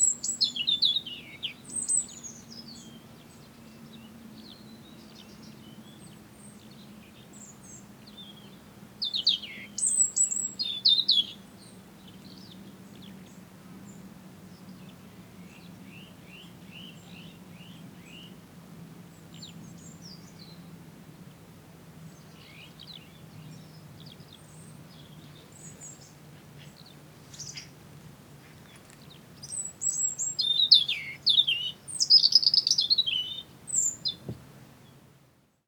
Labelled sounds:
European Robin (Erithacus rubecula)